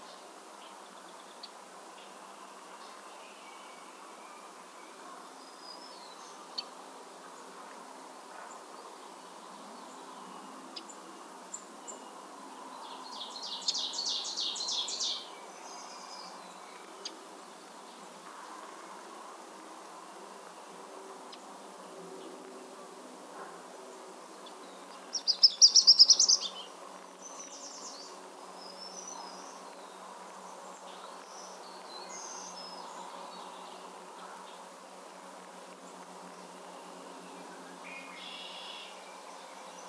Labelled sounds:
Wilson's Warbler (Cardellina pusilla)